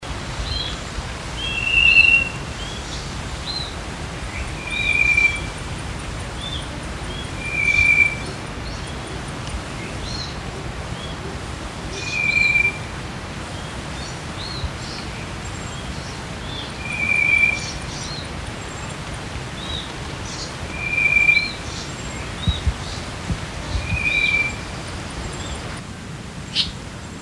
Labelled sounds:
White-capped Monarch (Monarcha richardsii)
- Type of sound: call, song
- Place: 2 km N Gizo, Ghizo, Western Province, Solomon Islands
- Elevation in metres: 43
- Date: 2006-12-19 15:00
- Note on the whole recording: Tape ref. A 498-507, 515-523